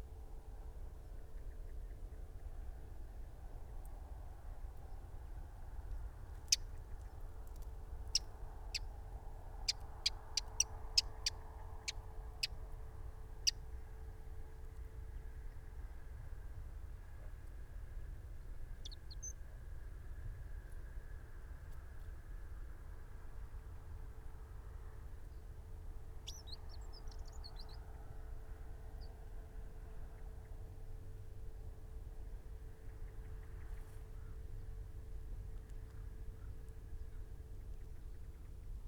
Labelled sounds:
Eurasian Wren (Troglodytes troglodytes)